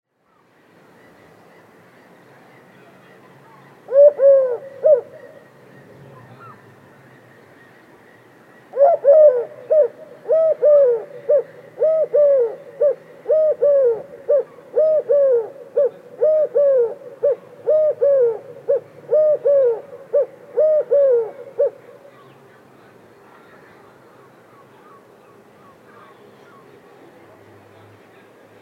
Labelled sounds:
Eurasian Collared Dove (Streptopelia decaocto)
- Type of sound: song
- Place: Dunes of Texel National Park (near Den Hoorn Texel), Texel, North Holland, Netherlands
- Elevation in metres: 0
- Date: 2013-04-06 14:00